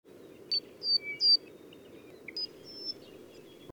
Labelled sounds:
Eastern Ground Parrot (Pezoporus wallicus)
- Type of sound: song
- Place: Strahan, Tas, Australia
- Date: 2012-01-06 05:07